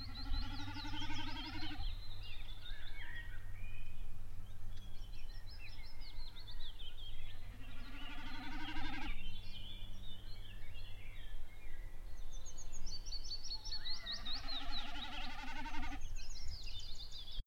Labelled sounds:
Common Snipe (Gallinago gallinago)